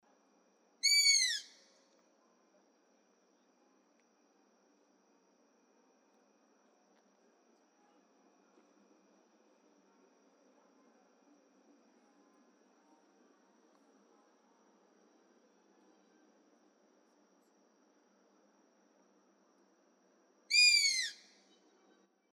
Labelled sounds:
Striped Owl (Asio clamator)
- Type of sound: call
- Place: Heredia, Heredia, Heredia Province, Costa Rica
- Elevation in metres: 1100
- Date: 2014-03-28 16:30
- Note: Ese dia cantaron dos individuos solo se muestra un individuos en la grabación, posiblemente adulto